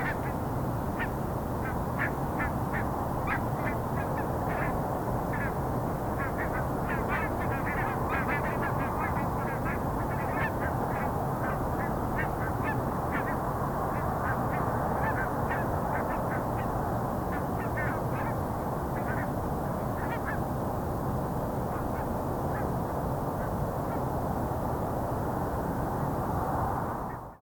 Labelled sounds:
Barnacle Goose (Branta leucopsis)